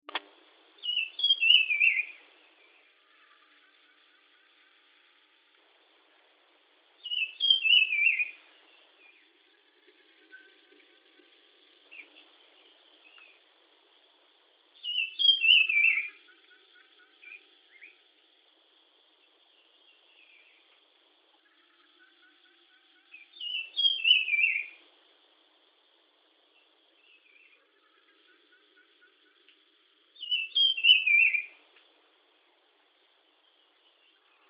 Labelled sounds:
Brown-cheeked Fulvetta (Alcippe poioicephala)
- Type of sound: call
- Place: Mhadei Wildlife Sanctuary (near Surla), North Goa, Goa, India
- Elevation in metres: 750
- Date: 2013-11-24 09:30
- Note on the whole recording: Forest type: Semi-evergreen The bird was in the company of Indian Scimitar babblers and red whiskered bulbuls